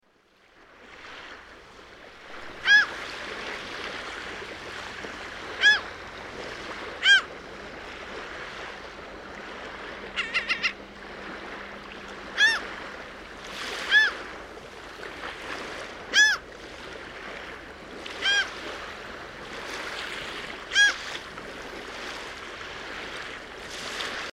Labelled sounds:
White-eyed Gull (Ichthyaetus leucophthalmus)
- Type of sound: call
- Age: adult
- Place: Gayal, Al Bad, Tabuk Province, Saudi Arabia
- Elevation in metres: 0
- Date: 2021-06-05 19:00